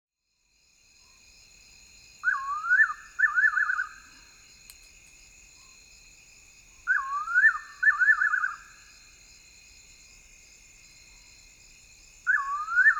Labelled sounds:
Fiery-necked Nightjar (Caprimulgus pectoralis)
- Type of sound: song
- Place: Kafue National Park, Zambia
- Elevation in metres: 1100
- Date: 2023-08-26 19:30